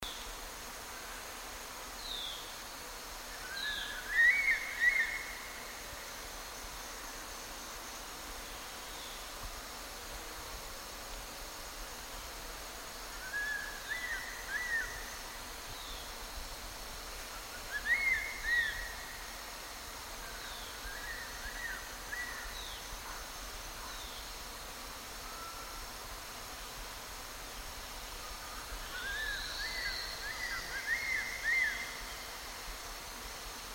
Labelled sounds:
Crested Serpent Eagle (Spilornis cheela)
- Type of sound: song
- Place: Bu Fai, Prachantakham District, Prachin Buri, Thailand
- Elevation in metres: 800
- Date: 2017-11-15 10:00